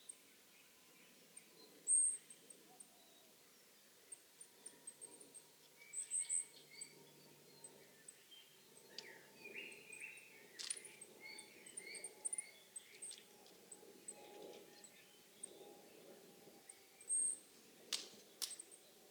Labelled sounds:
Goldcrest (Regulus regulus)
- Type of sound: call